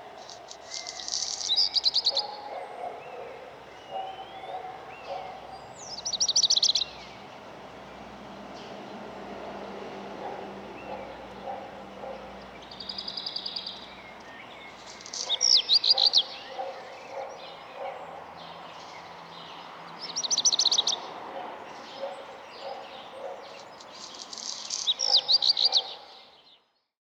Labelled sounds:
Black Redstart (Phoenicurus ochruros)
- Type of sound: song